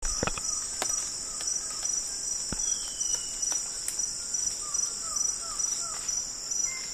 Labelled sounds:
White-shouldered Antshrike (Thamnophilus aethiops)
- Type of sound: song
- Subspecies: polionotus
- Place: San Rafael, El Encanto, Amazonas, Colombia
- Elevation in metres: 140
- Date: 2017-02-07 08:30